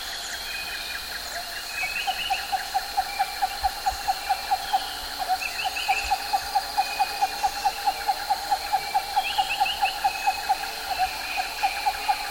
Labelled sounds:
Mountain Barbet (Psilopogon monticola)
- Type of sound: song
- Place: Bakalalan, Sarawak, Borneo, Malaysia
- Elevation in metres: 1200
- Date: 2014-11-04 10:30